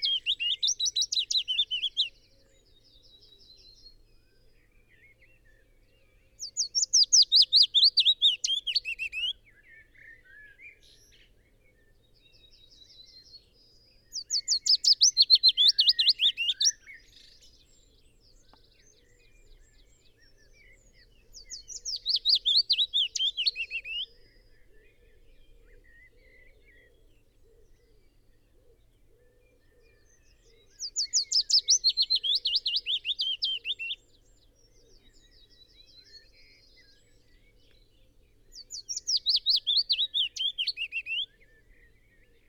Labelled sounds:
Willow Warbler (Phylloscopus trochilus)
- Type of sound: song